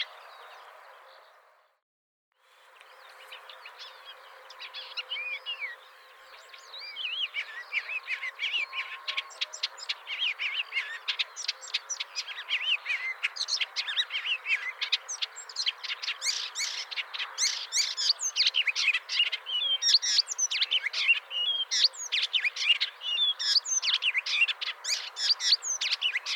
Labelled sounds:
Icterine Warbler (Hippolais icterina)
- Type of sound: song